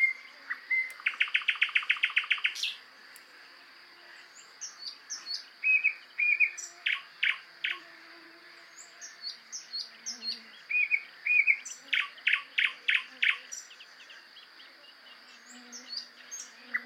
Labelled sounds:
Thrush Nightingale (Luscinia luscinia)
- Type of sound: song